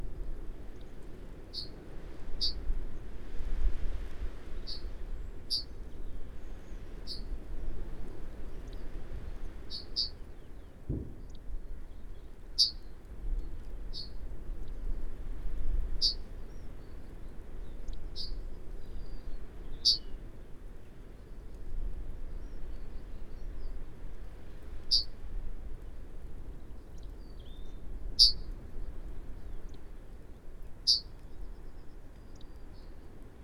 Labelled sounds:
Yellowhammer (Emberiza citrinella)
- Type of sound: call
- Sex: male
- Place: Ryedale District (near West Lutton), North Yorkshire, England, United Kingdom
- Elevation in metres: 90
- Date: 2015-03-29 07:56
- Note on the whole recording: Yellowhammer call ... not filtered ... parabolic ... blustery